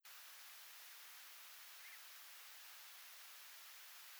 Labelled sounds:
Little Bittern (Ixobrychus minutus)
- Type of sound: nocturnal flight call
- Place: Waltenheim, Haut-Rhin, Grand Est, France
- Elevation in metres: 280
- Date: 2020-05-08 02:00
- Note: Little Bittern? Recorded with Olympus LS-P4 Filters used : High-pass filter 1000 Hz -12dB